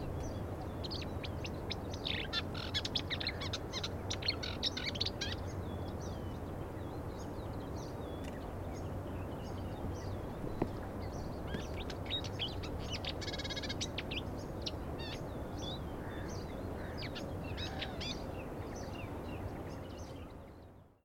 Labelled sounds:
Marsh Warbler (Acrocephalus palustris)
- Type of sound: song